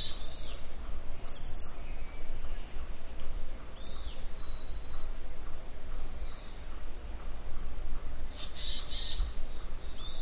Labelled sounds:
Brown Creeper (Certhia americana)
- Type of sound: song